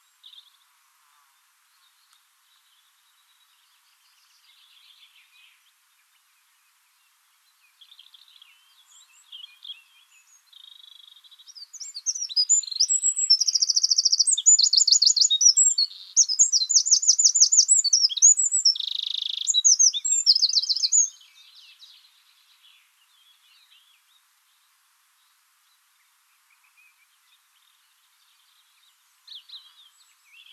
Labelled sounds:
Eurasian Wren (Troglodytes troglodytes)
- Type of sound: song